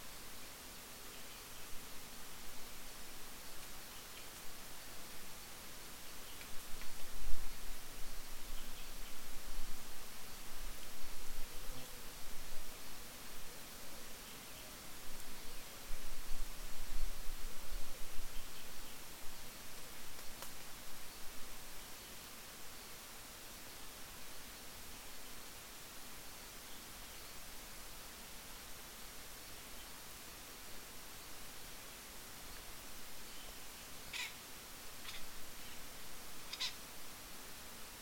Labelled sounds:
Pale-crested Woodpecker (Celeus lugubris)
- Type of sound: call